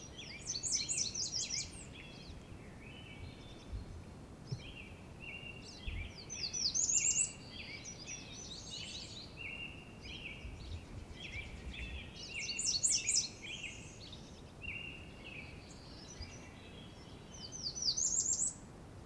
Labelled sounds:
American Redstart (Setophaga ruticilla)
- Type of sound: song